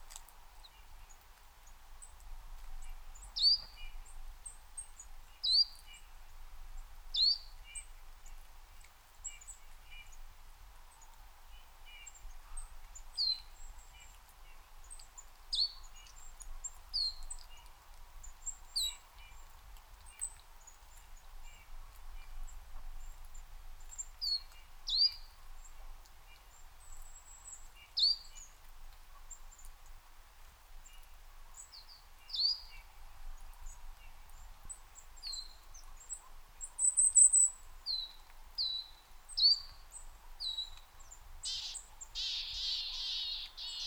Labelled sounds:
Coal Tit (Periparus ater)
- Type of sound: call